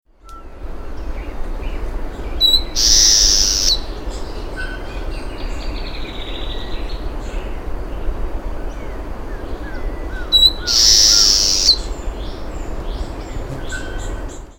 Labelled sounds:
Ochre-rumped Antbird (Drymophila ochropyga)
- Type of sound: song
- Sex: male
- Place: Alto Ribeira State Park (PETAR), São Paulo State, Brazil
- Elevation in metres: 500
- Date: 2008-10-30 16:00